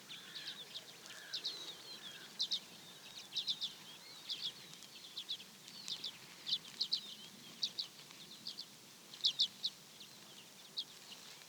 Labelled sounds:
Lesser Redpoll (Acanthis cabaret)
- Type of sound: flight call
- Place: Saint-Léger-en-Yvelines, Yvelines, Île-de-France, France
- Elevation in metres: 130
- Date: 2021-01-10 08:00